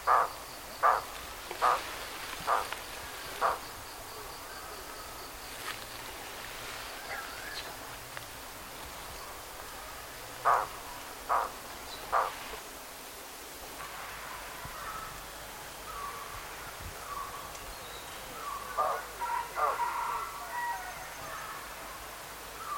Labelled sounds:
Moluccan Scops Owl (Otus magicus)
- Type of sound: song